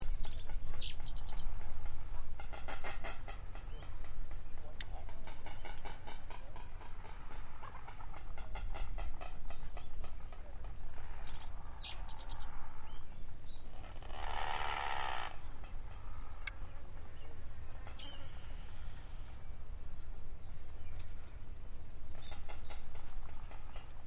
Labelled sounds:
Grey Warbler-Finch (Certhidea fusca)
- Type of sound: song
- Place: Isla Genovesa (upland tourist trail), Galapagos, Ecuador
- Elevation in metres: 10
- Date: 2011-04-05 08:48
- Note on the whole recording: Bird at 5 meters away in palo santo tree. Main song, plus one wheezy whine halfway through the cut